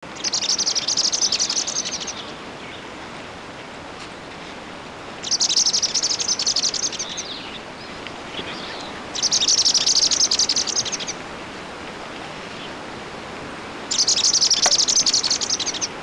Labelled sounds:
Black-throated Flowerpiercer (Diglossa brunneiventris)
- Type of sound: song
- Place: Tambomachay - near Cusco city, Peru
- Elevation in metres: 3725
- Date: 2008-01-24 10:00